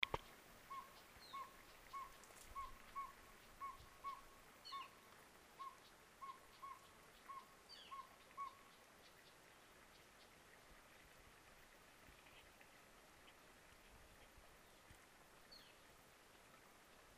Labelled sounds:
Mountain Pygmy Owl (Glaucidium gnoma)
- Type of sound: call
- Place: Cave Canyon Trail, Santa Cruz County, Arizona, United States
- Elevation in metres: 1800
- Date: 2016-04-13 09:30